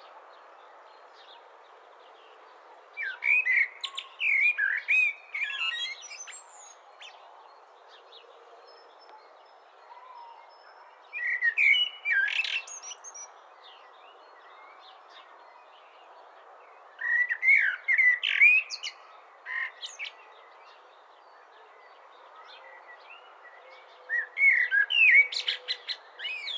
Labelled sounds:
Common Blackbird (Turdus merula)
- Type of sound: song